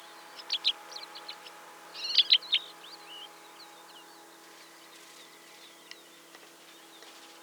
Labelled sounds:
Tawny Pipit (Anthus campestris)
- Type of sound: alarm call, call, conversation calls, flight call
- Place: Vauvert, Gard, Languedoc-Roussillon, France
- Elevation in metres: 0
- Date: 2018-04-22 16:00